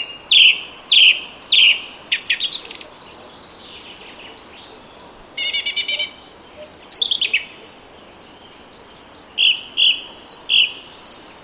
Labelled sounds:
Song Thrush (Turdus philomelos)
- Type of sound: song